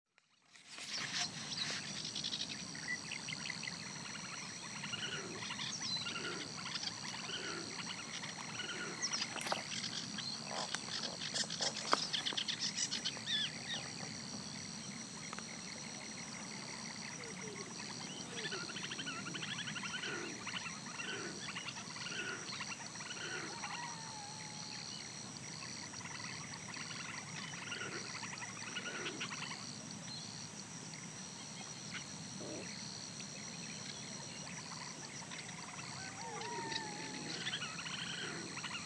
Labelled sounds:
Black Crake (Zapornia flavirostra)
- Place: First Wetland Zone 4, Macaneta, Incomati Delta, Marracuene District, Maputo Province, Mozambique
- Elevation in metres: 0
- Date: 2022-04-03 06:00